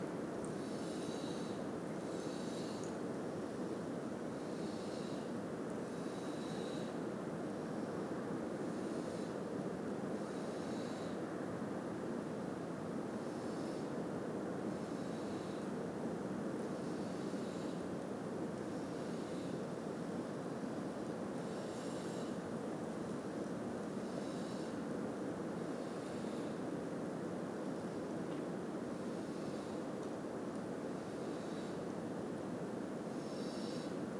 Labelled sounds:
Western Barn Owl (Tyto alba)